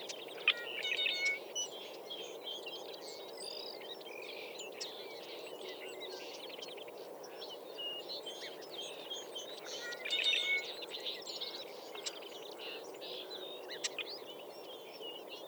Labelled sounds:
Red-winged Blackbird (Agelaius phoeniceus)
- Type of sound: song